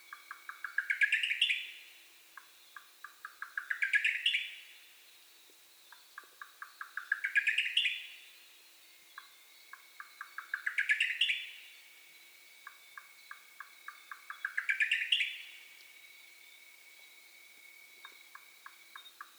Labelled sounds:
Buff-collared Nightjar (Antrostomus ridgwayi)
- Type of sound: song